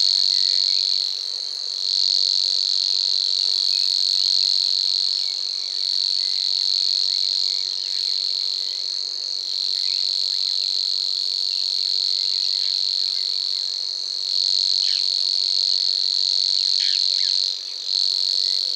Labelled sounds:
Savi's Warbler (Locustella luscinioides)